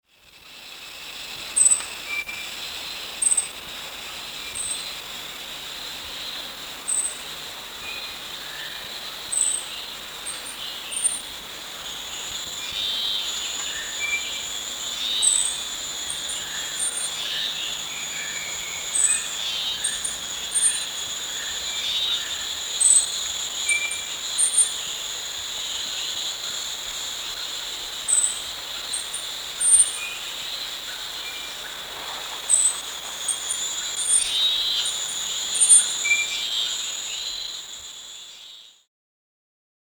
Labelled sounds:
Bornean Stubtail (Urosphena whiteheadi)
- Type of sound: song
- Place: Mount Kinabalu, Sabah, Borneo, Malaysia
- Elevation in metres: 1700